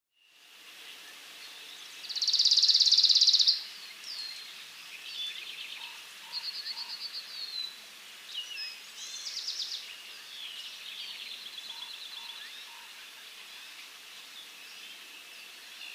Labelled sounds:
Orange-crowned Warbler (Leiothlypis celata)
- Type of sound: song
- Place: Hollenbeck Canyon Trail, Jamul, San Diego County, California, United States
- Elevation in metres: 240
- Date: 2011-06-09 08:57